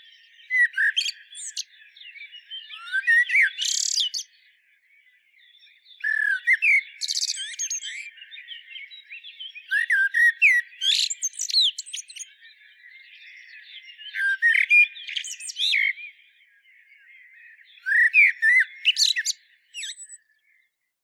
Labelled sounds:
Common Blackbird (Turdus merula)
- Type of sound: song